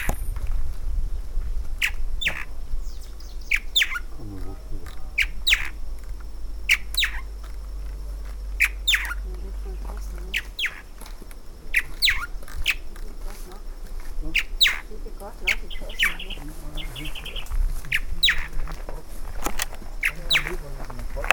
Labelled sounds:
Galapagos Mockingbird (Mimus parvulus)
- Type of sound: song
- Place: Los Gemelos, Islas Galápagos, Ecuador
- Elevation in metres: 600
- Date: 2018-11-08 16:18